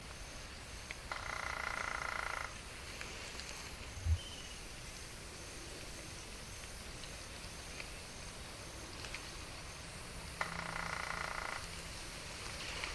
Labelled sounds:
Kaempfer's Woodpecker (Celeus obrieni)
- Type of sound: drumming
- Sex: male
- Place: Varjão, Goiás, Brazil
- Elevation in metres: 600
- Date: 2013-09-08 08:30
- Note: Macho próximo á fêmea, ambos pousados em colmos de taboca (Gaundua ssp) bastante agitados após o uso do Play back - Margem direita do Ribeirão Salobra